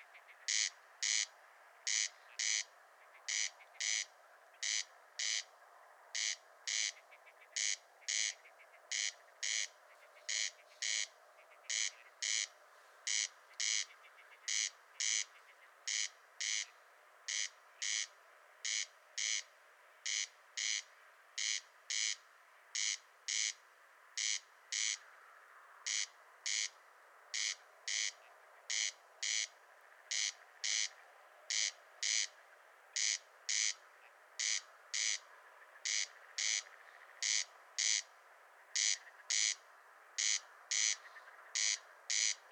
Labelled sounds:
Corn Crake (Crex crex)
- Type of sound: song